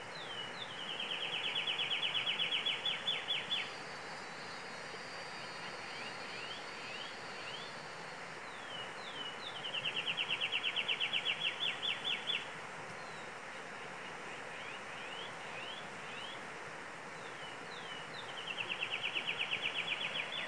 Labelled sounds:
Riverbank Warbler (Myiothlypis rivularis)
- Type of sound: song
- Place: PP Urugua-i, Misiones, Argentina
- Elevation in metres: 320
- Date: 2019-05-05 10:00
- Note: the recording was made with a cell phone in the Uruguai Park, Misiones. It is the original recording